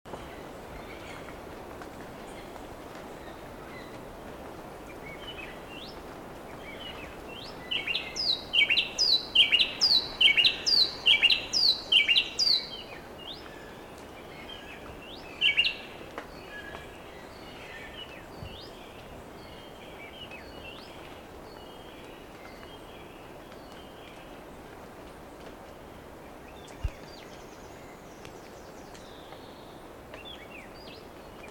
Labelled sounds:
Grey-breasted Wood Wren (Henicorhina leucophrys)
- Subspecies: leucophrys
- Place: PNN Cueva de los Guácharos, Colombia
- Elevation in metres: 1810
- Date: 2001-01-11